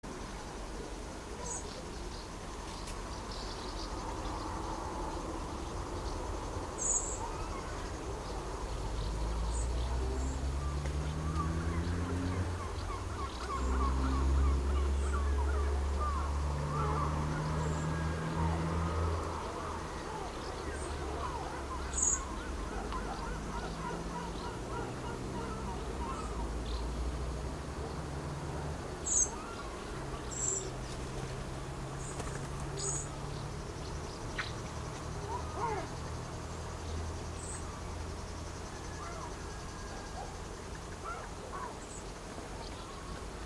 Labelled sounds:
Common Blackbird (Turdus merula)
- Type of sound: call
- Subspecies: aterrimus
- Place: Alushta, Krym, Russian Federation
- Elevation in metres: 160
- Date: 2016-08-05 18:30